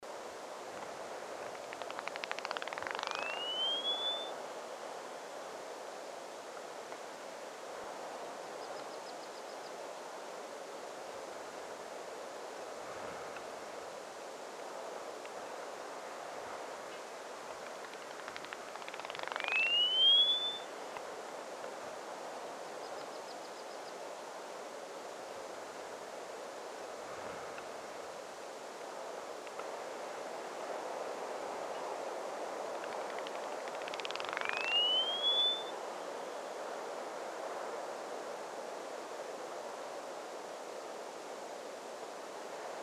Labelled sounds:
Cape Clapper Lark (Mirafra apiata)
- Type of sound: song
- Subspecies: apiata
- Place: Breede River DC, Cape Winelands, Western Cape, South Africa
- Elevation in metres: 950
- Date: 2019-10-22 07:48